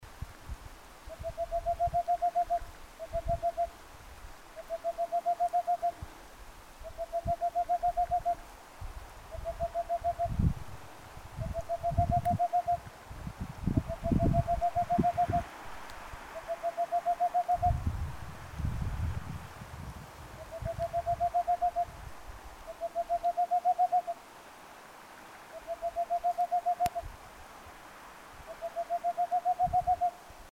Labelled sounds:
Boreal Owl (Aegolius funereus)
- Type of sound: song
- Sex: male
- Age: adult
- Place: Câmpulung Moldovenesc, Municipiul Câmpulung Moldovenesc, Județul Suceava, Romania
- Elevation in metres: 1300
- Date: 2017-03-16 20:00